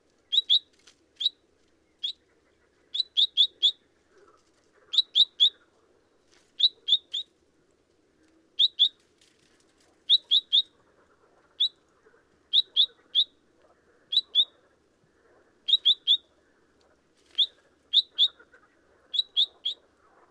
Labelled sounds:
Long-tailed Rosefinch (Carpodacus sibiricus)
- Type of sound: call
- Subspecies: sibiricus
- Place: near Akku, Kazakhstan
- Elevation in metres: 170
- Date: 2011-05-12 21:04